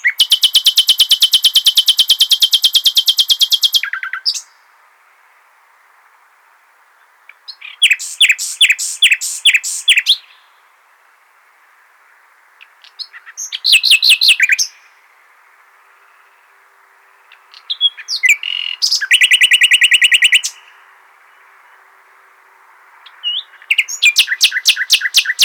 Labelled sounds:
Common Nightingale (Luscinia megarhynchos)
- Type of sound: song